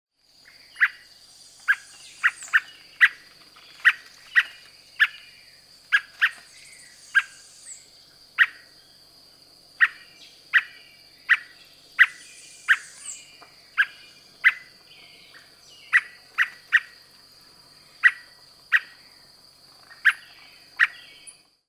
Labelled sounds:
Black-billed Thrush (Turdus ignobilis)
- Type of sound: call
- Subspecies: debilis
- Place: Wildsumaco, 5km NW Guagua Sumaco, Napo, Ecuador
- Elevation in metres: 1450
- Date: 2011-01-28 14:30
- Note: Natural vocalization. Recorded from roadside